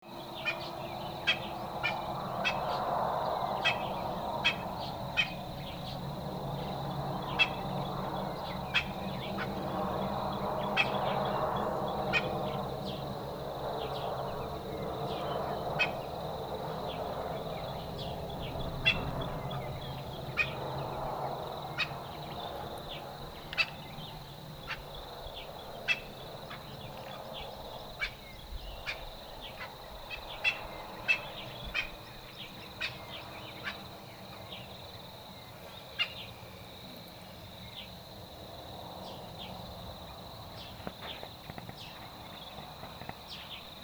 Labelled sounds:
Natal Spurfowl (Pternistis natalensis)
- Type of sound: call
- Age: adult
- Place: Armika along Vetriver, Wesselsbron, Free State, South Africa
- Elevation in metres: 1300
- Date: 2019-10-24 18:00